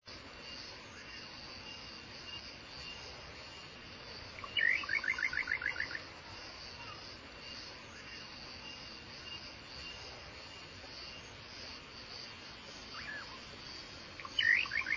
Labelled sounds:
Little Nightjar (Setopagis parvula)
- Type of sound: call, song
- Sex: female, male
- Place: Santa Cruz, Hotel Fauna y Flora, Buena Vista, Santa Cruz, Bolivia
- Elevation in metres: 380
- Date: 1998-10-09 18:30
- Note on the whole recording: Songs and calls of Little nightjars of unknown sex. Recorded in open woodland near a dirt road